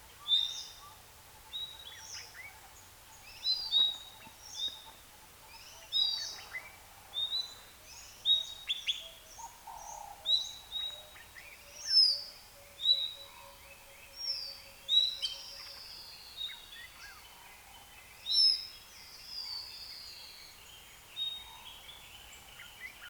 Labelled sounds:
Arnot's Chat (Myrmecocichla arnotti)
- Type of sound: call